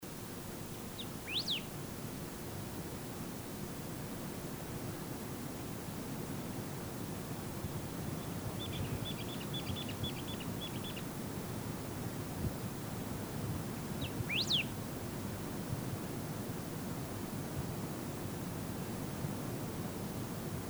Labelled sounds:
Golden-billed Saltator (Saltator aurantiirostris)
- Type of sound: song
- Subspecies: hellmayri
- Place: Bolivia Cochabamba: Cerro Kheñwa Sandora, Bolivia
- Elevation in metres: 3700
- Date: 1987-04-14